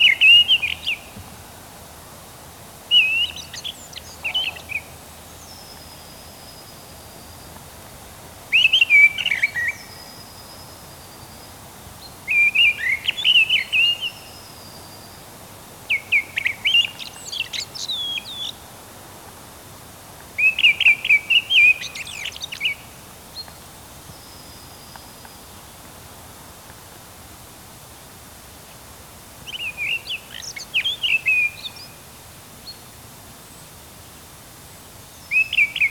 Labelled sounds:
Mistle Thrush (Turdus viscivorus)
- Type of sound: song